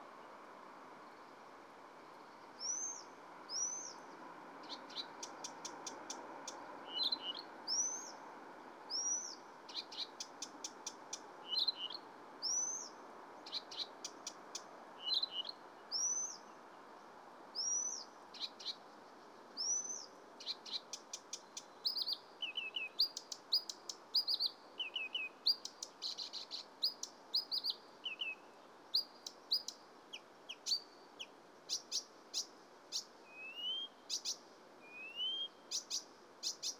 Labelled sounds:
Blyth's Reed Warbler (Acrocephalus dumetorum)
- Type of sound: song